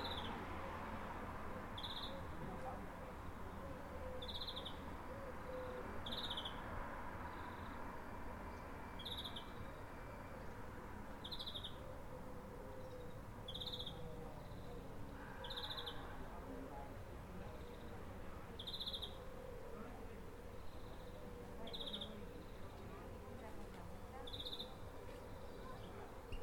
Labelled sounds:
European Greenfinch (Chloris chloris)
- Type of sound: call